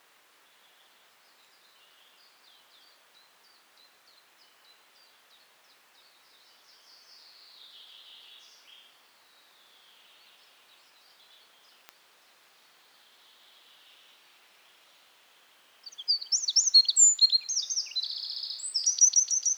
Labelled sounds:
Eurasian Wren (Troglodytes troglodytes)
- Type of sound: song